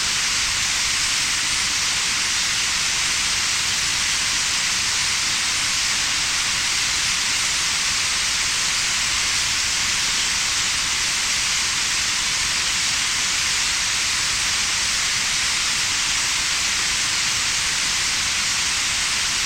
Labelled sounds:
Common Starling (Sturnus vulgaris)